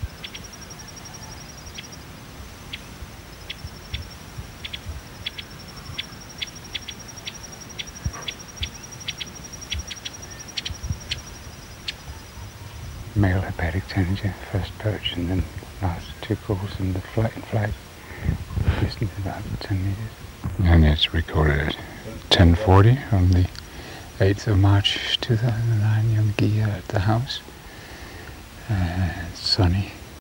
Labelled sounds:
Tooth-billed Tanager (Piranga lutea)
- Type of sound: call